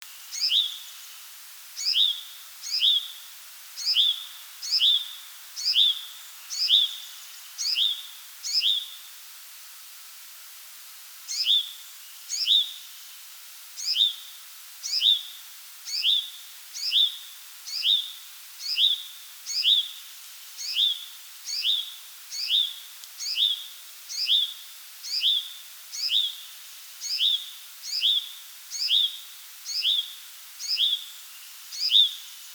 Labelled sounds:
Hutton's Vireo (Vireo huttoni)
- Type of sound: song
- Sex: male
- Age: adult
- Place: Kelley Point Park, North Portland, Multnomah County, Oregon, United States
- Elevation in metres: 10
- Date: 2020-04-07 15:42